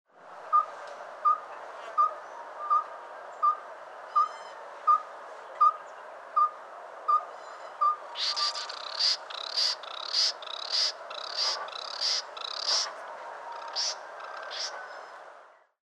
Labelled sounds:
Yellow-fronted Tinkerbird (Pogoniulus chrysoconus)
- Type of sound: call, song
- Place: Negash lodge, Ethiopia
- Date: 2015-12-21 10:00